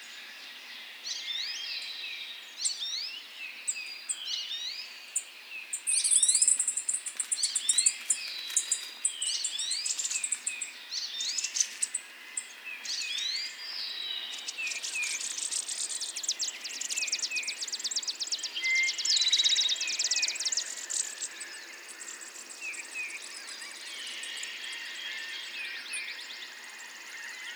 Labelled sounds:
Chipping Sparrow (Spizella passerina)
- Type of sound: call
- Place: Prime Hook, DE, United States
- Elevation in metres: 0
- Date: 2011-05-01 06:17